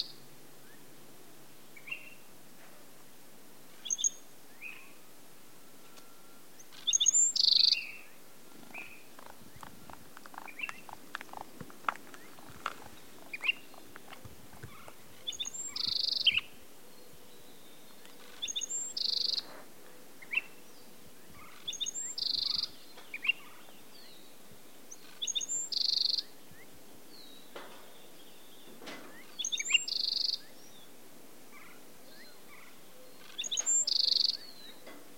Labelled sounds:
Black-throated Sparrow (Amphispiza bilineata)
- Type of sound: song